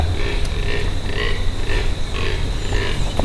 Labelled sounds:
Neotropic Cormorant (Nannopterum brasilianum)
- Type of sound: call
- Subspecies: brasilianus
- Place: La Laguna el Tabacal, La Vega, Cundinamarca, Colombia
- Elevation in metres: 1300
- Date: 2018-09-29 10:48